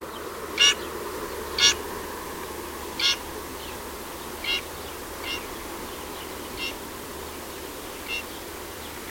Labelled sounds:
Trumpeter Finch (Bucanetes githagineus)
- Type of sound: flight call
- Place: Morro Jable, Fuerteventura, Canary Island, Spain
- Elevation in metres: 0
- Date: 2011-01-06 07:00